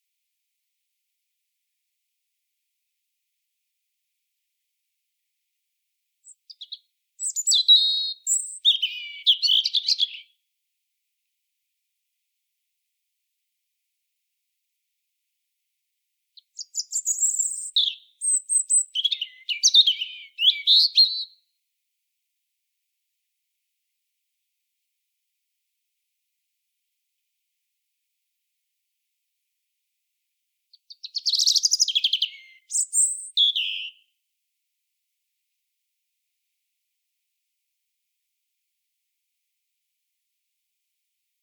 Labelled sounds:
European Robin (Erithacus rubecula)
- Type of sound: song